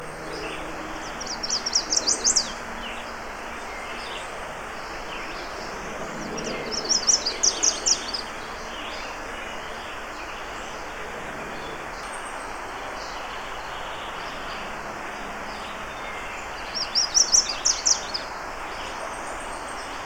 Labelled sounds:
Chestnut-sided Warbler (Setophaga pensylvanica)